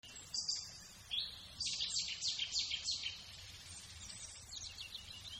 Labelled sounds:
Cetti's Warbler (Cettia cetti)
- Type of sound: song
- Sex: male
- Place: río jándula, sierra de andújar, jaén, andalucía, Spain
- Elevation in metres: 240
- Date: 2017-10-23
- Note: Grabación realizada en bosque mediterráneo mixto que circunda un río y la presa de un embalse